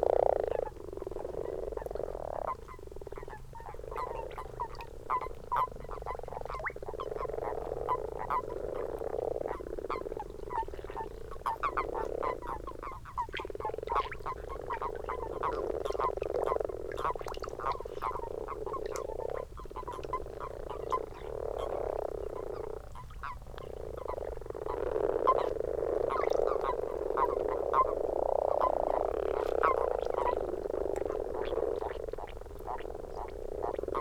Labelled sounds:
Common Frog (Rana temporaria)
- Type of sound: advertisement call